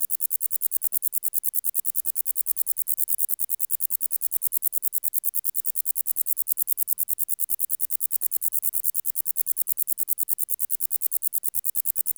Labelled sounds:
Croatian Meadow Bush-cricket (Bicolorana kraussi)
- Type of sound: calling song